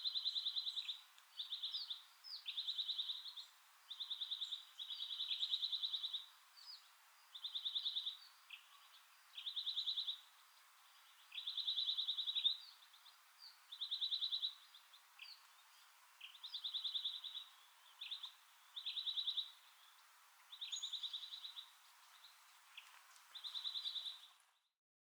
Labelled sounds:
Long-tailed Minivet (Pericrocotus ethologus)
- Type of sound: song